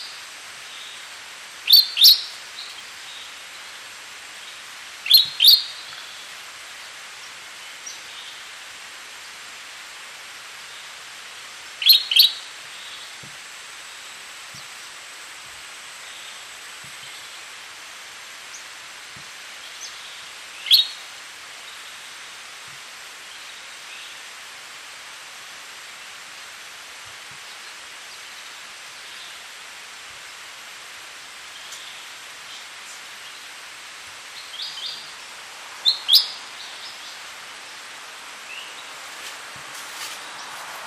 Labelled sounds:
Scaly-breasted Bulbul (Ixodia squamata)
- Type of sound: call
- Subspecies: webberi
- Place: Tasik Pedu, Malaysia
- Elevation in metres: 130
- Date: 2017-11-19 09:00